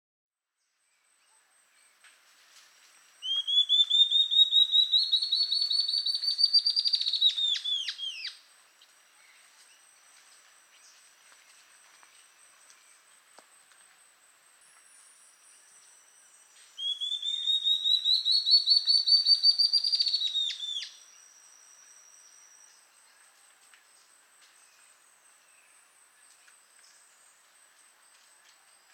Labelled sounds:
Ocellated Antbird (Phaenostictus mcleannani)
- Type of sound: song
- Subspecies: mcleannani
- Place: Achiote road, Panama
- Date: 2015-03-07 07:00